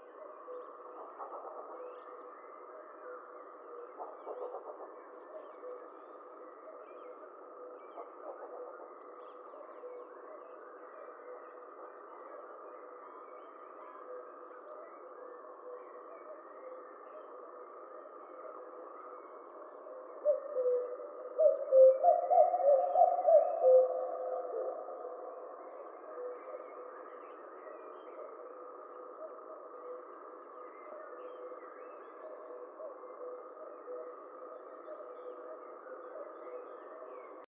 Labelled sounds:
Common Cuckoo (Cuculus canorus)